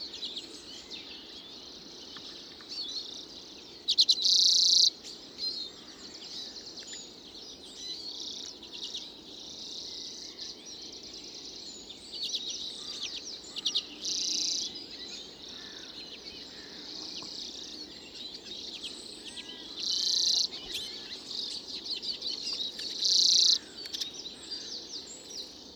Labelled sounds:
Lesser Redpoll (Acanthis cabaret)